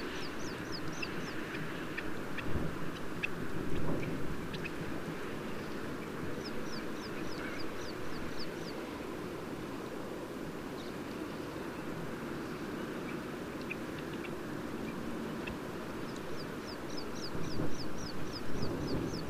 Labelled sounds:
Rock Partridge (Alectoris graeca)
- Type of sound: calls / song